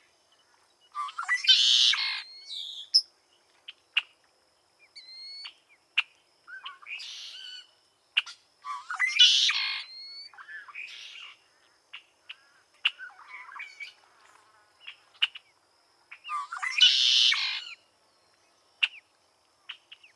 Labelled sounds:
Red-winged Blackbird (Agelaius phoeniceus)